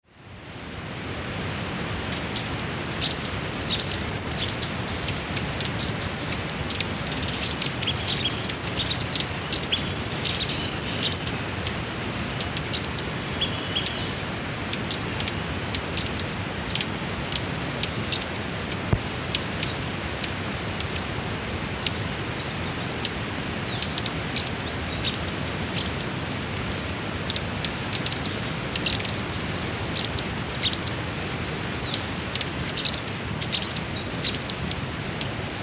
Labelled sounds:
Capped Conebill (Conirostrum albifrons)
- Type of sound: call, song
- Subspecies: atrocyaneum
- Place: Cotopaxi: Costa Azul, Ecuador
- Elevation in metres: 2430
- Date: 1998-10-08 05:43